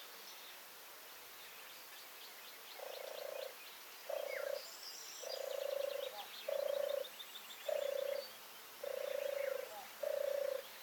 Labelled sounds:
European Turtle Dove (Streptopelia turtur)
- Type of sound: song